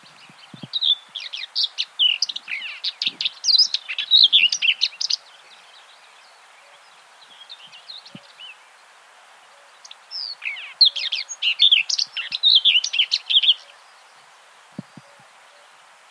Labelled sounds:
Common Whitethroat (Curruca communis)
- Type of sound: song
- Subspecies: rubicola
- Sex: male
- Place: Batshireet, Khentii, Mongolia
- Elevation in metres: 1100
- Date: 2016-06-14 05:00